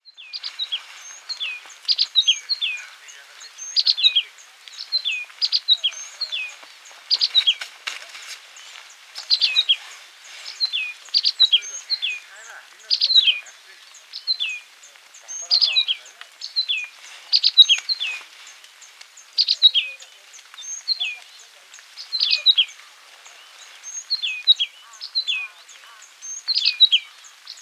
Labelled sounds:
Rufous-vented Tit (Periparus rubidiventris)
- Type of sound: song
- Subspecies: beavani
- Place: Ama Yangri Base Camp, Helambu, Sindhupalchok, Bagmati Province, Nepal
- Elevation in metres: 3250
- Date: 2023-04-02 08:20